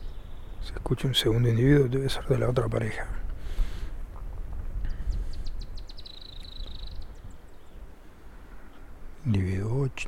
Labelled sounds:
Buff-winged Cinclodes (Cinclodes fuscus)